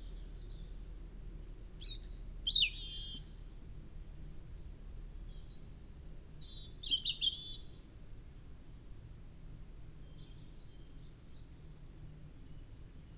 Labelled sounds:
European Robin (Erithacus rubecula)
- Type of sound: song